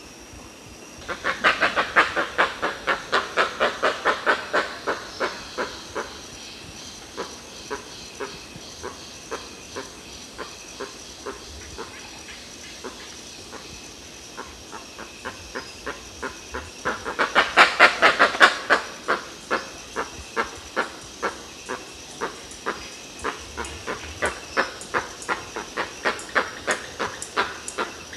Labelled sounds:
Rusty-margined Guan (Penelope superciliaris)